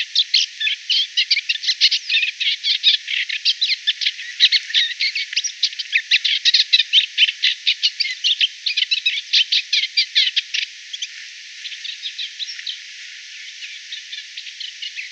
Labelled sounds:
Moustached Warbler (Acrocephalus melanopogon)
- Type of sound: song